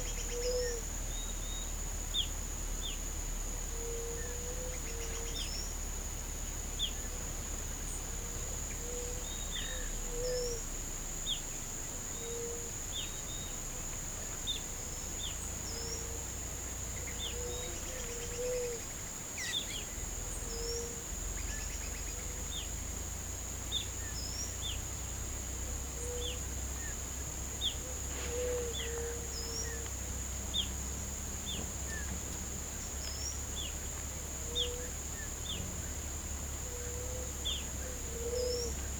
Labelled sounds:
Trinidad Euphonia (Euphonia trinitatis)
- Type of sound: song